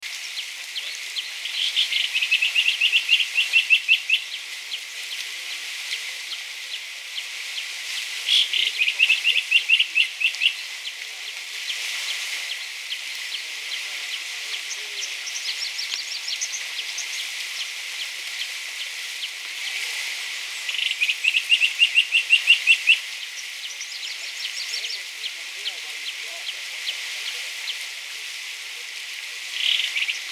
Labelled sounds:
Large Woodshrike (Tephrodornis virgatus)
- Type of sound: call
- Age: adult
- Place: Chek Jawa, Pulau Ubin, Singapore
- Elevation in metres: 0
- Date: 2022-04-03 11:00